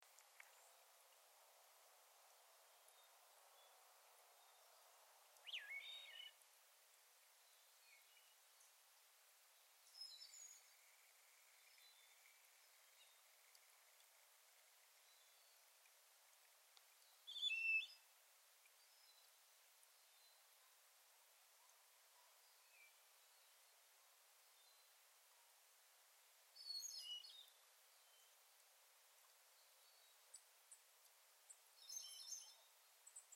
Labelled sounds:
Ruddy-capped Nightingale-Thrush (Catharus frantzii)
- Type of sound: song
- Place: Mexico Las Minas road, near Xalapa, Veracruz, Mexico
- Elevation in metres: 2323
- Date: 2010-06-22 19:11